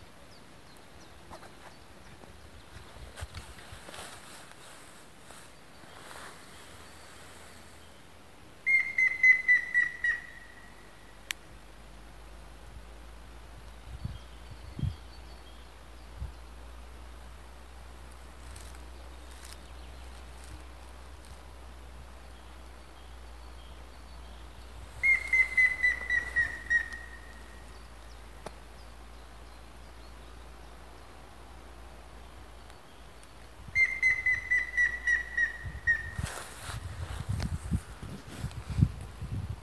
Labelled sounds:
Grey-headed Woodpecker (Picus canus)
- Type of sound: song